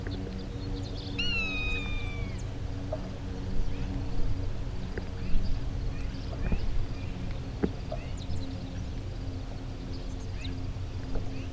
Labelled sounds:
Swainson's Hawk (Buteo swainsoni)
- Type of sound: call
- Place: Montana Power Road, Glacier County, Montana, United States
- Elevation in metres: 1200
- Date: 2016-06-11 08:44